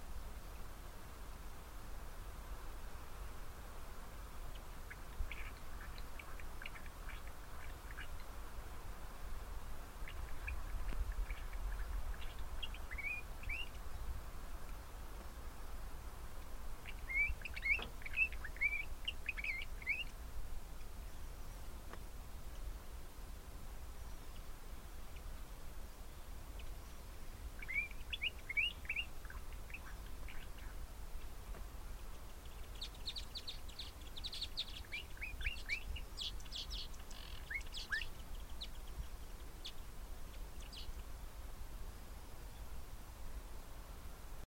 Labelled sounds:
Bokmakierie (Telophorus zeylonus)
- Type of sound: call